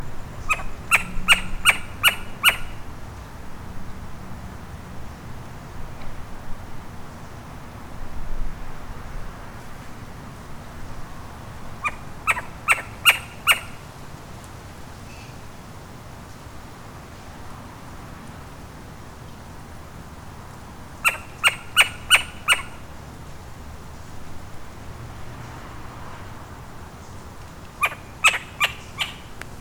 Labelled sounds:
Western Screech Owl (Megascops kennicottii)
- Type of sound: call
- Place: Fletcher Ave., South Pasadena, Los Angeles County, California, United States
- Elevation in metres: 170
- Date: 2013-06-24 20:42
- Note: Recorded with an Olympus LS-10 in a suburban neighborhood at dusk. The original recording was cropped at the beginning and end. Processed and uploaded by Lance Benner on behalf of Nancy Strang (from Covina, CA)